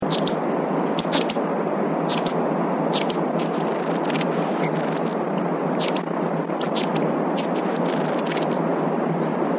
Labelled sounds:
Lesser Violetear (Colibri cyanotus)
- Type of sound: call, song
- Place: Machu Picchu, Cuzco, Peru
- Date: 1998-06-04 9:00
- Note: After playback At 2400 m. At the closed gate on the Camino a Huaynapicchu